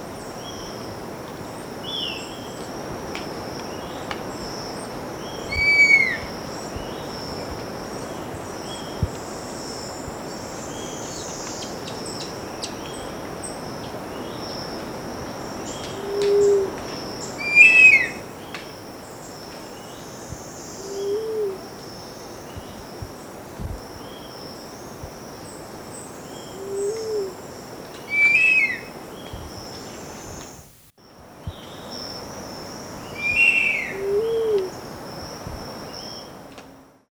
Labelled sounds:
Scaled Fruiteater (Ampelioides tschudii)
- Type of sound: song